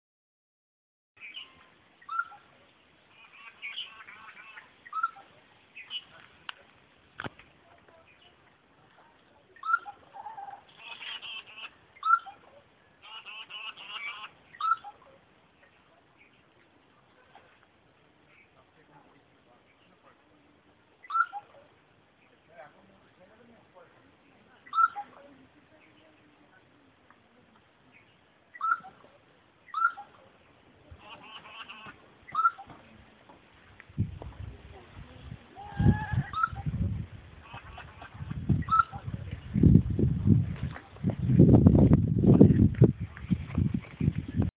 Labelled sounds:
Rufous Treepie (Dendrocitta vagabunda)
- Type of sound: call
- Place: South 24 Parganas, West Bengal, Sunderbans, India
- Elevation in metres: 10
- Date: 2014-01-24 01:00